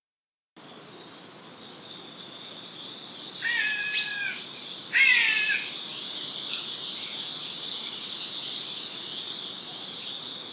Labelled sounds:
Common Buzzard (Buteo buteo)
- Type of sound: begging call